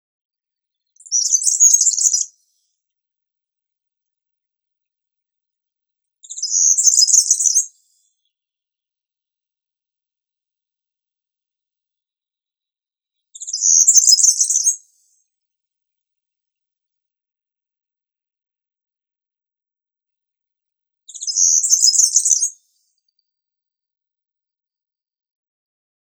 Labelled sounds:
European Serin (Serinus serinus)
- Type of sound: song
- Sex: male
- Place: Berg en Terblijt, Valkenburg aan de Geul, Limburg, Netherlands
- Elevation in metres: 140
- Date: 2013-07-04 13:30
- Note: Adult male. Along a roadside with quite heavy traffic. Perched in a garden, heigth between 1-10m. Adaptive Noise Reduction applied